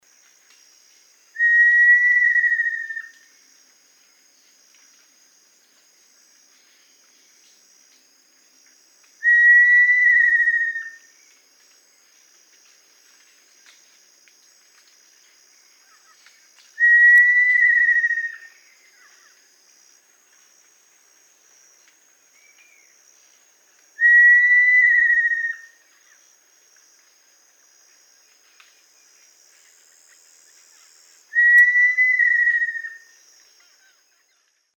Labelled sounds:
Little Tinamou (Crypturellus soui)
- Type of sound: song
- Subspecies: albigularis
- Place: São Gabriel da Cachoeira, Amazonas, Brazil
- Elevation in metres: 70
- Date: 2004-08-06 07:15
- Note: Left bank of rio Negro - campinarana